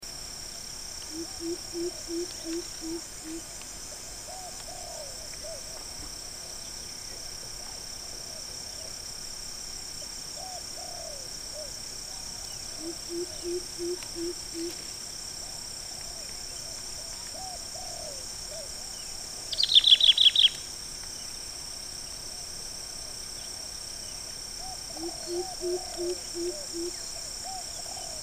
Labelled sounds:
Greater Coucal (Centropus sinensis)
- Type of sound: song
- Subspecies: intermedius
- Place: Sorng Rokavorn Community Forest, Oddar Meanchey Province, Cambodia
- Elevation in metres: 60
- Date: 2010-11-27 09:00